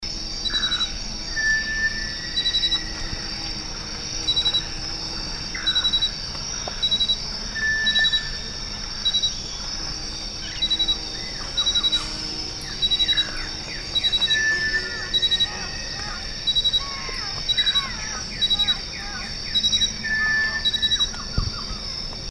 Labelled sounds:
Cinereous Tinamou (Crypturellus cinereus)
- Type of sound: song
- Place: Parauapebas, Para, Brazil
- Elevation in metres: 280
- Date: 2012-02-06 08:30